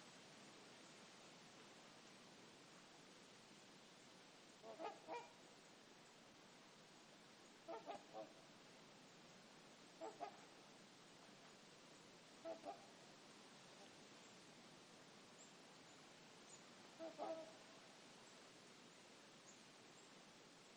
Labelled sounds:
Trumpeter Swan (Cygnus buccinator)
- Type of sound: call